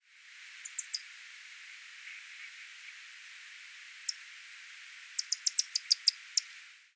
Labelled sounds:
Dusky-tailed Canastero (Pseudasthenes humicola)
- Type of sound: call
- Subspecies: humicola
- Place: Quebrada Perro Muerto, Santiago, Región Metropolitana, Chile
- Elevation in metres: 1700
- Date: 2017-07-30 10:00
- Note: The bird was singing these calls meanwhil it is foraging inside a patch of bushes